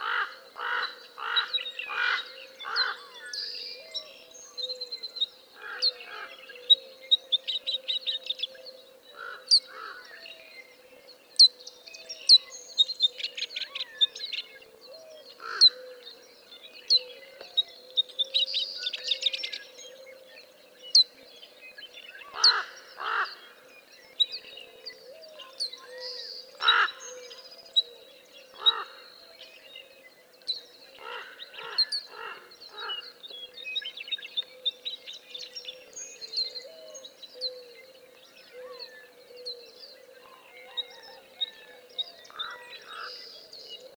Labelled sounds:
Northern Raven (Corvus corax)
- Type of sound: call